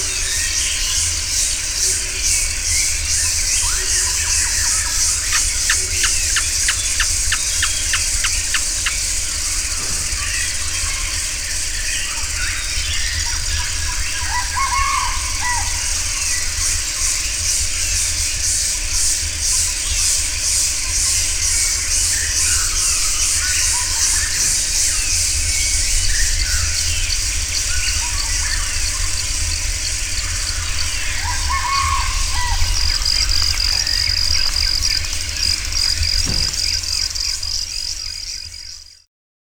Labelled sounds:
Red Junglefowl (Gallus gallus)
- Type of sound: call